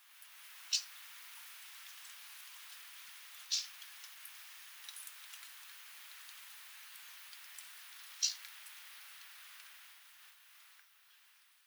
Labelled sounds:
Eurasian Reed Warbler (Acrocephalus scirpaceus)
- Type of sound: call
- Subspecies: scirpaceus
- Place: Diembéring (dunes), Oussouye, Casamance, Senegal
- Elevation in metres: 10
- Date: 2017-03-07 14:30
- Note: Assumed to be this species (and not African Reed Warbler); probably a migrant in coastal thickets